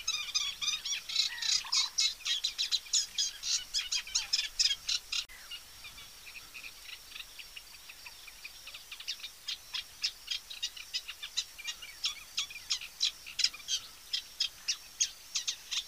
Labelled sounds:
African Reed Warbler (Acrocephalus baeticatus)
- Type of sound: song